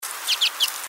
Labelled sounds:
Arctic Redpoll (Acanthis hornemanni)
- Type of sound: call
- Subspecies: exilipes
- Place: Vistula River, Warsaw, Poland
- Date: 2009-11-29 9:40